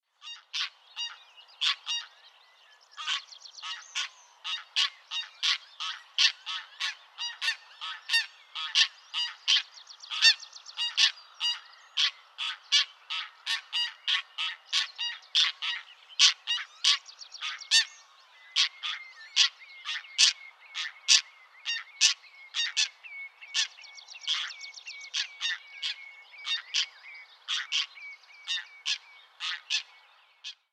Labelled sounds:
Greylag Goose (Anser anser)
- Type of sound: alarm call
- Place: Ruurlo, Berkelland, Gelderland, Netherlands
- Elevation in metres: 20
- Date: 2016-05-05 07:00
- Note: Alarm calls from a pair